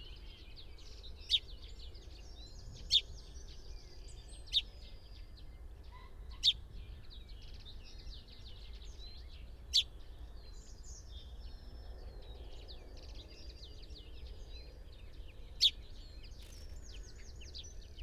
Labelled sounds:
Eurasian Tree Sparrow (Passer montanus)
- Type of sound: call